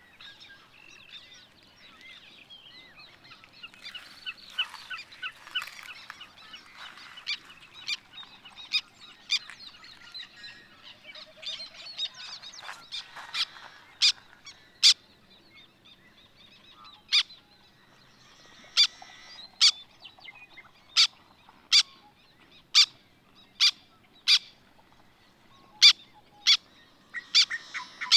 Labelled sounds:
Black Tern (Chlidonias niger)
- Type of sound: call